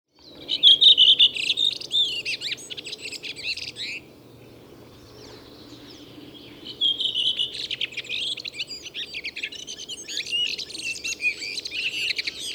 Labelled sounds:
Redwing (Turdus iliacus)
- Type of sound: imitation, song
- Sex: male
- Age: adult
- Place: Stange, Hedmark, Norway
- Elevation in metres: 150
- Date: 2020-05-21 09:52
- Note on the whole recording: Icterine warbler imitations